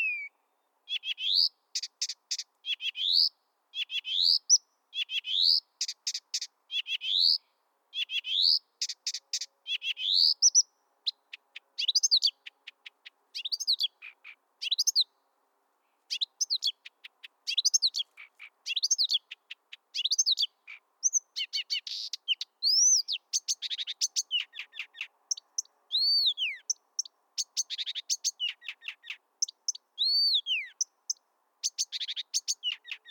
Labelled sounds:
Blyth's Reed Warbler (Acrocephalus dumetorum)
- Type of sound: song